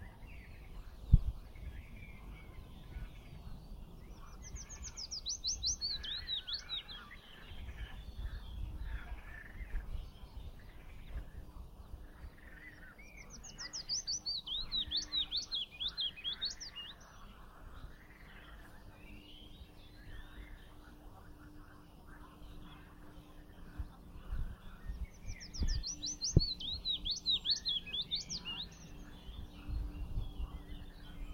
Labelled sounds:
Willow Warbler (Phylloscopus trochilus)
- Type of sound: song